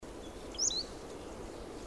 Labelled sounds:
Pacific-slope Flycatcher (Empidonax difficilis)
- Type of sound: call
- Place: Los Manzanos, Sierra San Pedro Martir, Baja California, Mexico
- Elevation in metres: 1700
- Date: 2006-05-08 14:00
- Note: one mpn